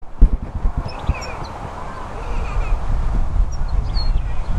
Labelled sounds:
European Goldfinch (Carduelis carduelis)
- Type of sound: call
- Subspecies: parva
- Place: parque amate, sevilla, andalucía, Spain
- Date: 2014-03-11